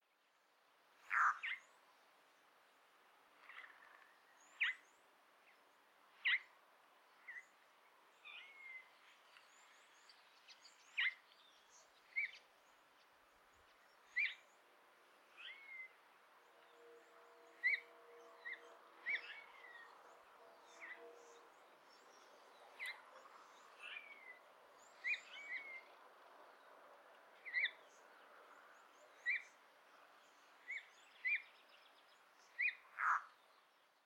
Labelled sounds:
Bearded Barbet (Lybius dubius)
- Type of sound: call
- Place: Parc national de Bamako, Mali
- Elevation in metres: 360
- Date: 2015-04-11 10:15
- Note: A single bird calling while perched, at start and at end (0:32) of recording. Neuman's Starling calling quite prominently in between the two calls